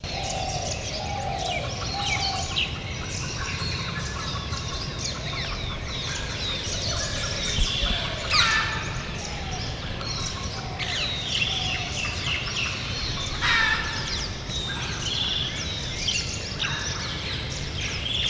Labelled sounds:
Red Junglefowl (Gallus gallus)
- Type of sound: alarm call
- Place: Karwapani-Asarori Fireline, Dehradun, Uttarakhand, India
- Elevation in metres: 600
- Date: 2019-04-14 08:30